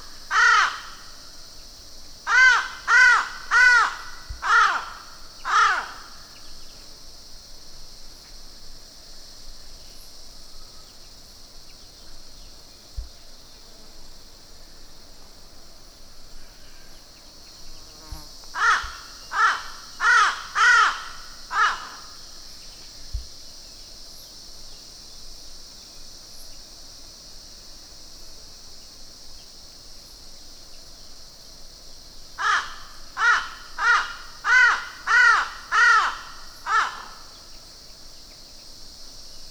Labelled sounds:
White-billed Crow (Corvus woodfordi)
- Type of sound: call